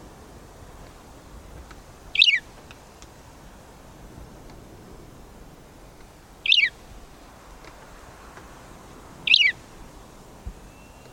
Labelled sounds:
Eastern Clapper Lark (Mirafra fasciolata)
- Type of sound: call